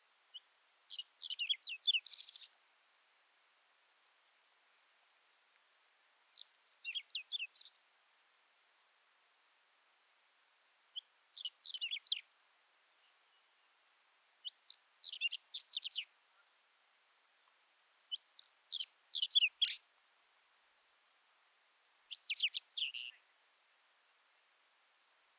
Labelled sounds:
Whinchat (Saxicola rubetra)
- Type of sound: song
- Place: Szeroki Wierch, Bieszczadzki NP, Podkarpackie Voivodeship, Poland
- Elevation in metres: 1200
- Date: 2020-05-16 11:30